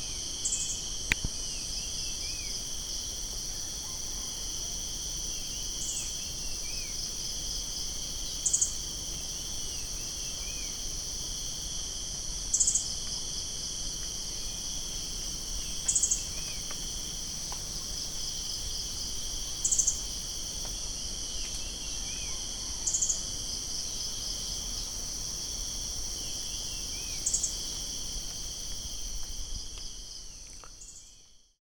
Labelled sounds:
Asian Brown Flycatcher (Muscicapa dauurica)
- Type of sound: call